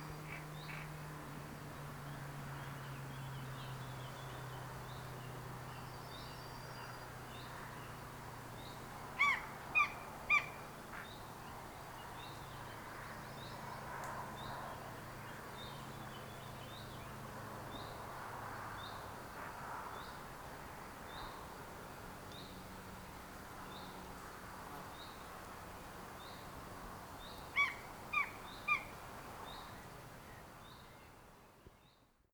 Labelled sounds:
Eurasian Jay (Garrulus glandarius)
- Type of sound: call